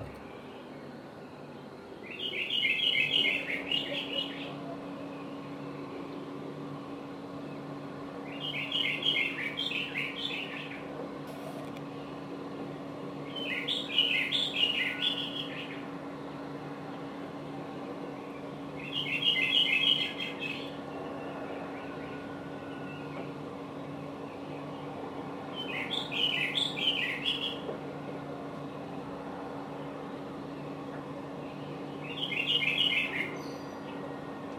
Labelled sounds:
Karoo Thrush (Turdus smithi)
- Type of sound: song